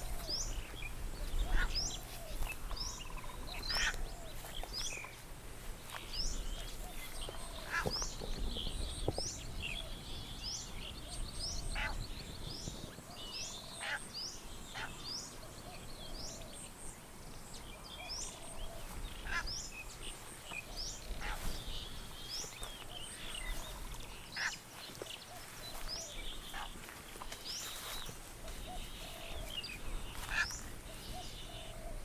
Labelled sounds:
Little Egret (Egretta garzetta)